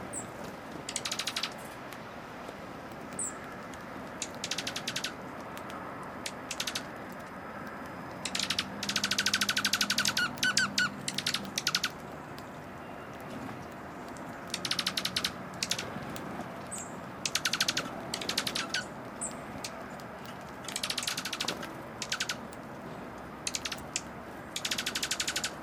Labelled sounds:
Dark-eyed Junco (Junco hyemalis)